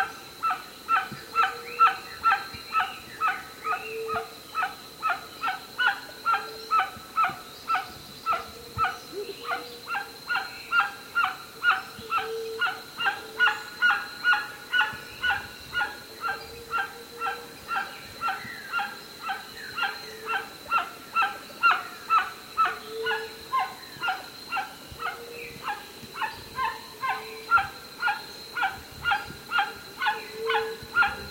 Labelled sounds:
White-winged Guan (Penelope albipennis)
- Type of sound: call